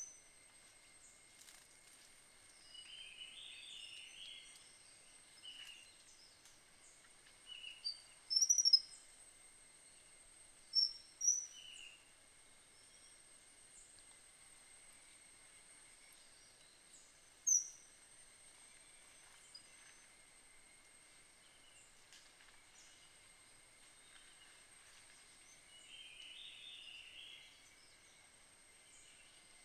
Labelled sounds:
Lompobattang Flycatcher (Ficedula bonthaina)
- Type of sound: song